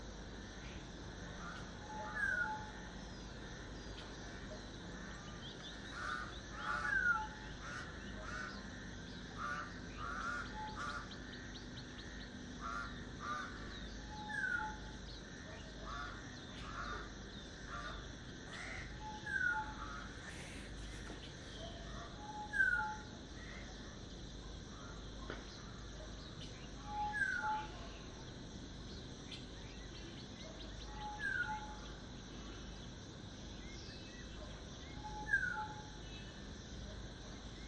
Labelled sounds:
Pied Crow (Corvus albus)
- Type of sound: call
- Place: Lubumbashi, Haut-Katanga, Katanga, Congo (Democratic Republic)
- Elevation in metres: 1200
- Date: 2017-12-25 08:00
- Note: City garden